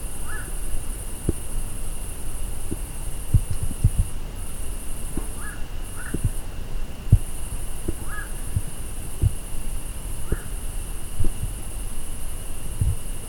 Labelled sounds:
Black-crowned Night Heron (Nycticorax nycticorax)
- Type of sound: nocturnal flight call
- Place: Salento, Provincia di Brindisi, Puglia, Italy
- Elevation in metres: 110
- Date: 2022-06-15 20:30